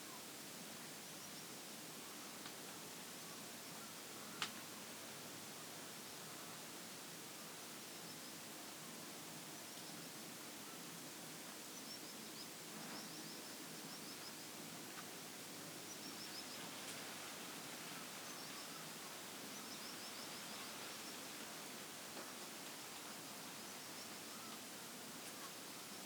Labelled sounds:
Common Sandpiper (Actitis hypoleucos)
- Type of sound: call, flight call, nocturnal flight call
- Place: Knott End-on-Sea, Fylde, Lancashire, England, United Kingdom
- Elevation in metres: 0
- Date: 2020-08-09 22:57